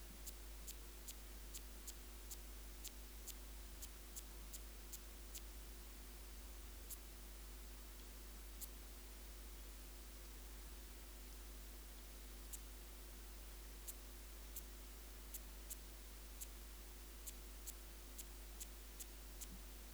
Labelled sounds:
Raymond's Bush-cricket (Yersinella raymondii)
- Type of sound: calling song